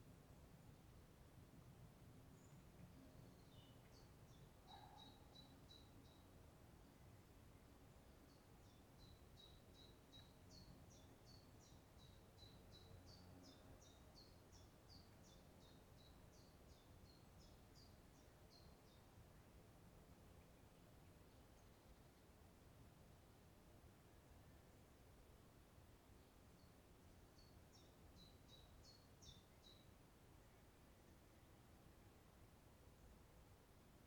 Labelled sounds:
Common Chiffchaff (Phylloscopus collybita)